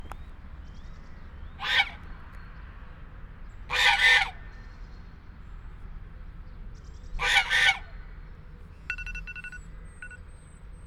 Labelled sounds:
Swan Goose (Anser cygnoides)
- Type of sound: call
- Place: Friesland (near Jever), Niedersachsen, Germany
- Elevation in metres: 10
- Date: 2021-03-24 06:05
- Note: Domestic type